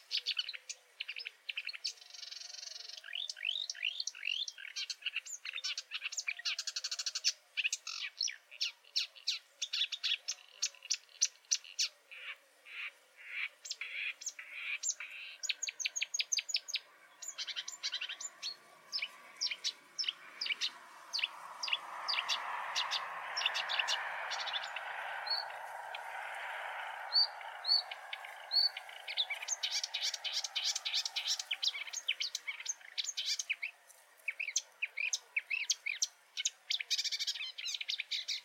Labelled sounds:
Marsh Warbler (Acrocephalus palustris)
- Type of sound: song